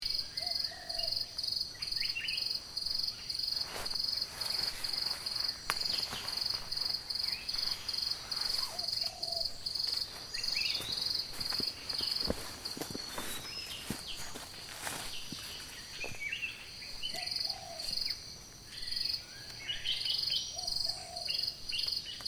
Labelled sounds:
Black-crested Bulbul (Rubigula flaviventris)
- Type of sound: song
- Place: Protection forest, first point count on forest edge, Laos university demostration forest, Vientiane Prefecture, Laos
- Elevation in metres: 240
- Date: 2018-11-18 06:30
- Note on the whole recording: I heard at least two males on forest edge at canopy of a tree within the bamboo. Recording distance was 15 meters